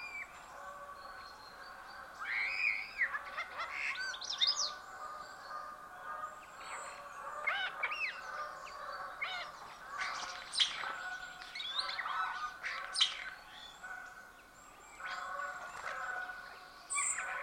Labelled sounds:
Common Starling (Sturnus vulgaris)
- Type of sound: song